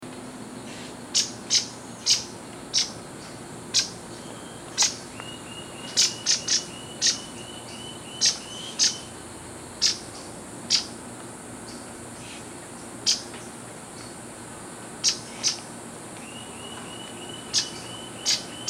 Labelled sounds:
Dusky-faced Tanager (Mitrospingus cassinii)
- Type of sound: call
- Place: La Selva, Sarapiqui, Heredia, Costa Rica
- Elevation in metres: 70
- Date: 2019-07-19 07:00